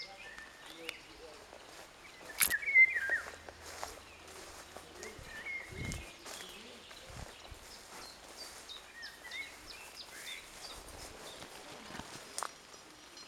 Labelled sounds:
Common Chiffchaff (Phylloscopus collybita)
- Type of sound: song